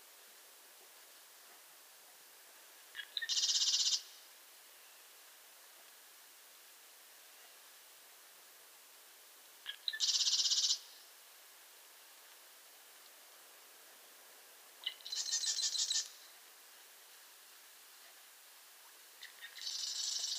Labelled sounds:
Marsh Wren (Cistothorus palustris)
- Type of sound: song